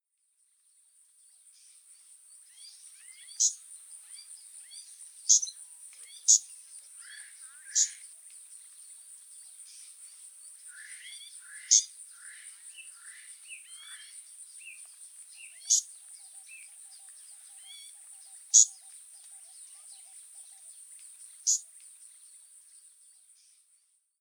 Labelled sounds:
Tawny-flanked Prinia (Prinia subflava)
- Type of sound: song
- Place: Modou's Bunting Place, Gambia
- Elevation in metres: 20
- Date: 2021-11-26 11:57